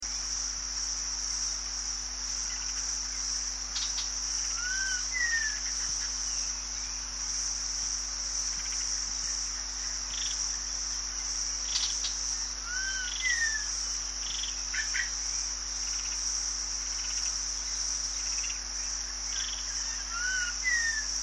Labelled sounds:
White-tailed Alethe (Alethe diademata)
- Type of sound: song
- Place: Freetown Peninsula, Sierra Leone
- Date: 2006-12-02